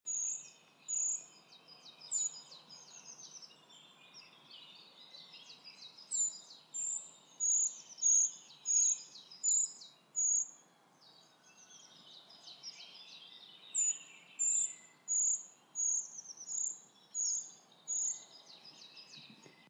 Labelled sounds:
Eurasian Treecreeper (Certhia familiaris)
- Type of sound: call
- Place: Premsdorf (near Tauche), Brandenburg, Germany
- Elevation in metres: 70
- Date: 2022-04-23 05:31